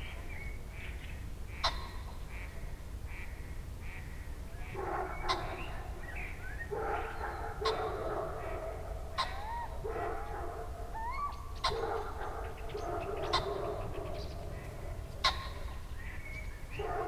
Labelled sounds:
Little Owl (Athene noctua)
- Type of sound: call